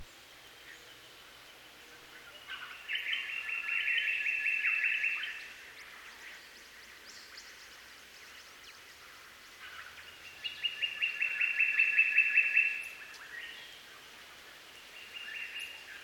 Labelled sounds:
White-throated Treecreeper (Cormobates leucophaea)
- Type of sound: call
- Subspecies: leucophaea
- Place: Newnes Plateau, New South Wales, Australia
- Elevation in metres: 1100
- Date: 2013-08-31 16:30